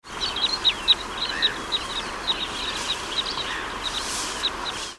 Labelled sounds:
Red Crossbill (Loxia curvirostra)
- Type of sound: flight call
- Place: Östhammar Municipality, Uppsala län, Sweden
- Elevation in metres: 0
- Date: 2019-04-27 07:15
- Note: Parakeet, type x